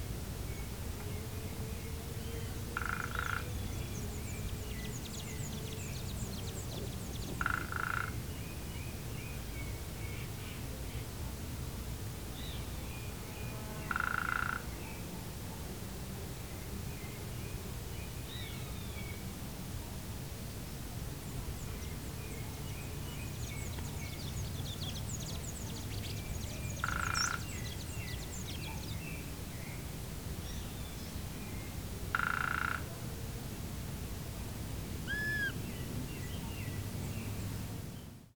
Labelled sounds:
Swainson's Flycatcher (Myiarchus swainsoni)
- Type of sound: call